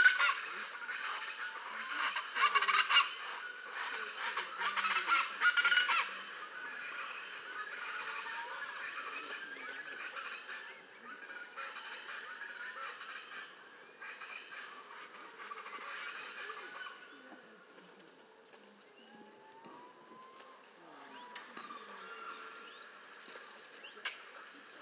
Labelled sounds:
Rufous-bellied Chachalaca (Ortalis wagleri)